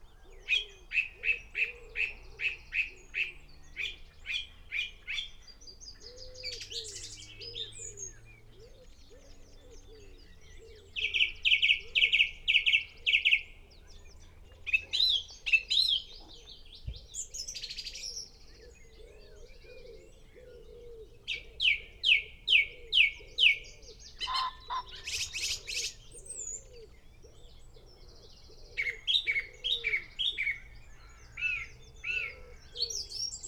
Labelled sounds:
Song Thrush (Turdus philomelos)
- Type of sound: song